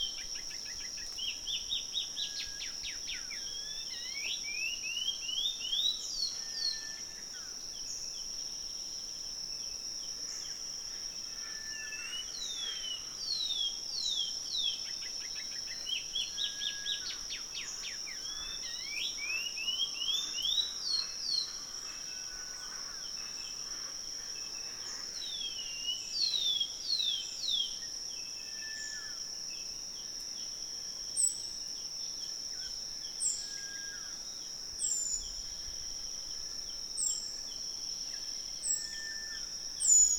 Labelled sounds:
Western Bluebill (Spermophaga haematina)
- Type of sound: song
- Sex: male
- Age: adult
- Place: Djomo, Bayanga, Sangha-Mbare, Central African Republic
- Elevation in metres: 380
- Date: 2021-02-13 07:00